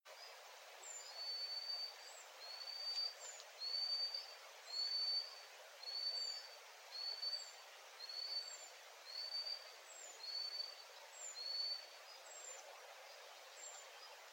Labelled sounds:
Common Sandpiper (Actitis hypoleucos)
- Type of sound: alarm call
- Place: Sikirevci, Općina Sikirevci, Brodsko-posavska županija, Croatia
- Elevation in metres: 80
- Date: 2021-08-18 17:00